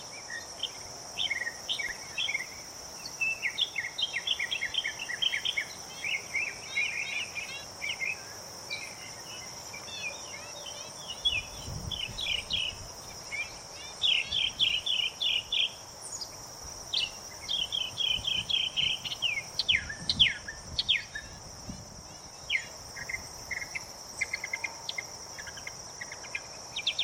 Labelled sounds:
Northern Mockingbird (Mimus polyglottos)
- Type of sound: song
- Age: adult
- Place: Cincinnati, Hamilton County, Ohio, United States
- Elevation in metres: 180
- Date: 2021-09-28 09:45
- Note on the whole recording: Prominently singing from tops of evergreens. Occasionally flies to another branch, singing in flight along the way with wings spread